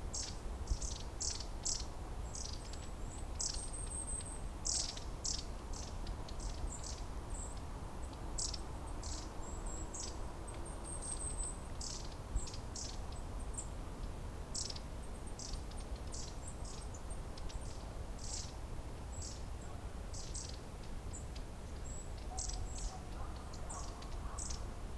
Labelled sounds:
Long-tailed Tit (Aegithalos caudatus)
- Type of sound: call